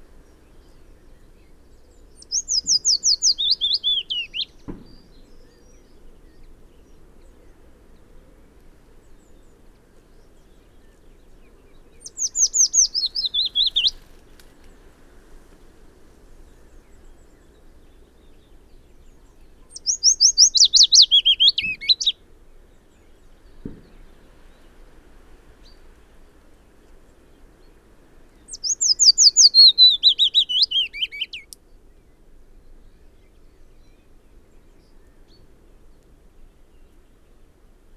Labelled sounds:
Willow Warbler (Phylloscopus trochilus)
- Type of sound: song